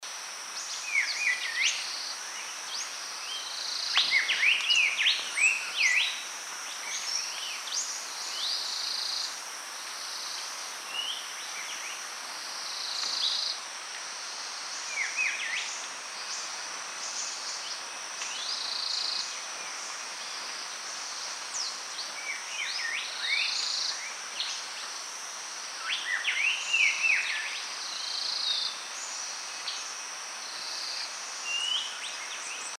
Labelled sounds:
Yellow-bellied Whistler (Pachycephala philippinensis)
- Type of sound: song
- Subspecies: apoensis
- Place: Trail to plateau, Samar National Park HQ, Eastern Visayas, Philippines
- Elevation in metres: 260
- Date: 2020-02-20 14:43